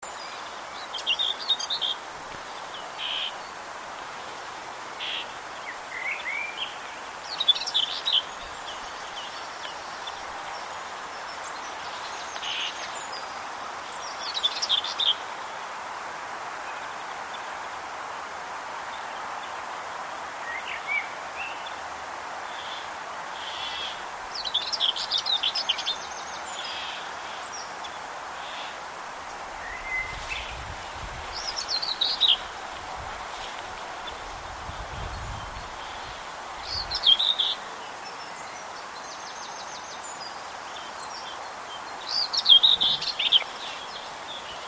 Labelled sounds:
Common Whitethroat (Sylvia communis)
- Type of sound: song & scold calls
- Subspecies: communis
- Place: Wanstead - Ilford, Greater London, United Kingdom
- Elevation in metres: 5
- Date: 2009-05-03 09:00